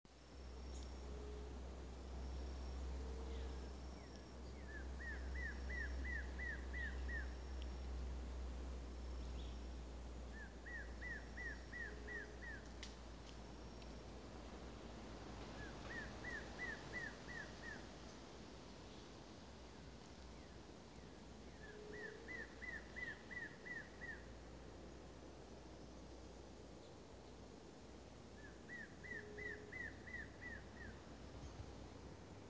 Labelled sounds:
White-bearded Antshrike (Biatas nigropectus)
- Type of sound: song
- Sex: male
- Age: adult
- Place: Centro de Educação Ambiental Suely Marcondes de Moura Festugatto, Cascavel, Paraná, Brazil
- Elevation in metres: 800
- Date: 2019-09-23 10:30